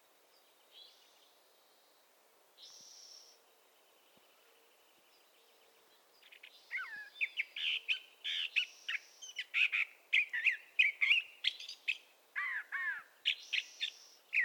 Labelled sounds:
California Thrasher (Toxostoma redivivum)
- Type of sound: song